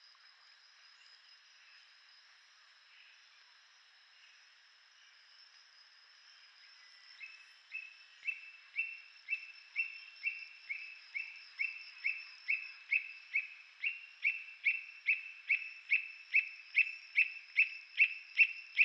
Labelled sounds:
Squirrel Cuckoo (Piaya cayana)
- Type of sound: song